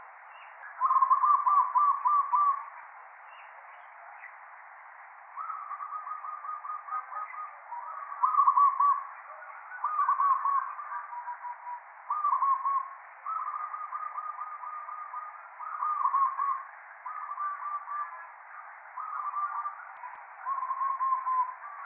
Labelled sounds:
Zebra Dove (Geopelia striata)
- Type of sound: song
- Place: Tambon Mueang Kao, Amphoe Mueang Sukhothai, Chang Wat Sukhothai, Thailand
- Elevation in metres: 60
- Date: 2017-01-27 09:00